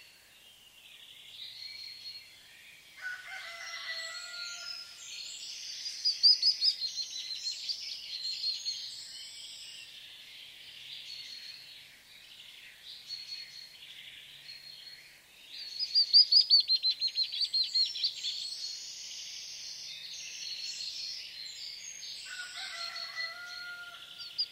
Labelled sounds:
Willow Warbler (Phylloscopus trochilus)